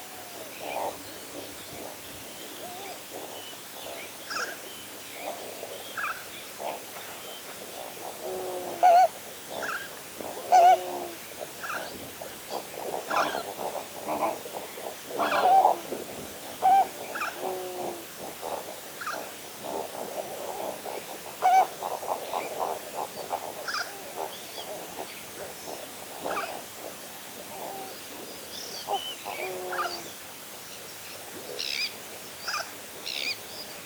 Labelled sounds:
Lesser Flamingo (Phoeniconaias minor)
- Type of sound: call